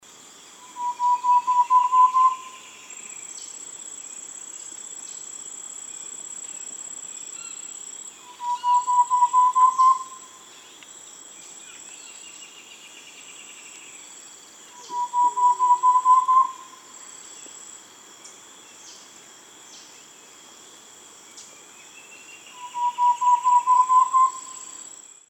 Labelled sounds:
Tapajos Antpitta (Myrmothera subcanescens)
- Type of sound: Song
- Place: Floresta Nacional do Tapajós, km67, Brazil
- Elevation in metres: 170
- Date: 2000-11-25 07:57